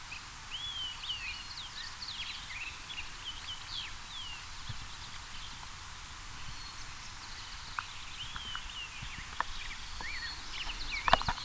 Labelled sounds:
Olive-sided Flycatcher (Contopus cooperi)
- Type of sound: song
- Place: Winlock, Lewis County, Washington, United States
- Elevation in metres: 240
- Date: 2019-05-22 11:00
- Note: Need ID of slurred whistle at 0:0.4 and 0:8.0. Thanks